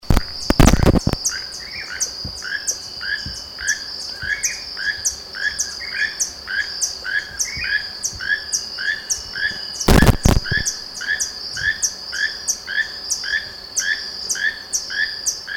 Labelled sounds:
Keel-billed Toucan (Ramphastos sulfuratus)
- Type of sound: song
- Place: El Dorado Lodge, Santa Marta, Magdalena, Colombia
- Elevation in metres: 1900
- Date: 2013-09-11 06:30